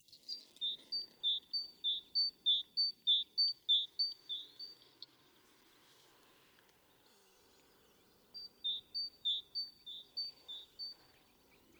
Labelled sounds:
Great Tit (Parus major)
- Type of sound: song
- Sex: male
- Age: adult
- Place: Helgøya, Ringsaker, Hedmark, Norway
- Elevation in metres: 280
- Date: 2023-03-10 15:04